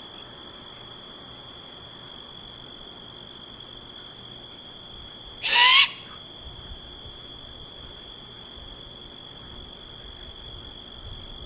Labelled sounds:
Great Horned Owl (Bubo virginianus)
- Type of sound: begging call